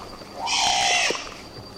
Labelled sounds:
Masked Shining Parrot (Prosopeia personata)
- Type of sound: call
- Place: Colo i Suva Forest Park, Fiji
- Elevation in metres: 80
- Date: 2015-09-13 08:00